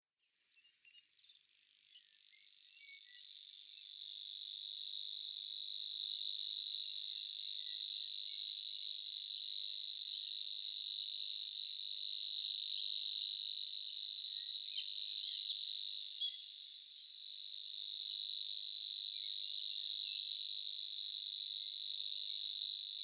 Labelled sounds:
Savi's Warbler (Locustella luscinioides)
- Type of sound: song
- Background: Rietgors)
- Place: Zouweboezem, Zuid-Holland, Netherlands
- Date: 2007-05-19 05:05